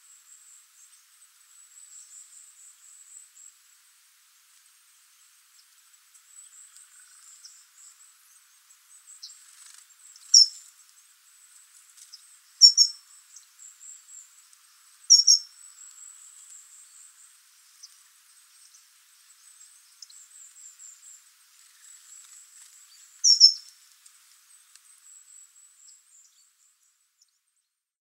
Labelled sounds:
Dunnock (Prunella modularis)
- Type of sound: call